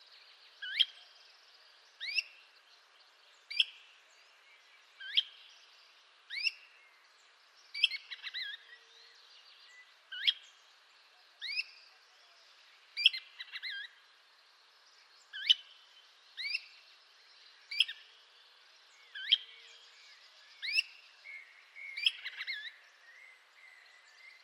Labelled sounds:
Nutting's Flycatcher (Myiarchus nuttingi)
- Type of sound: dawn song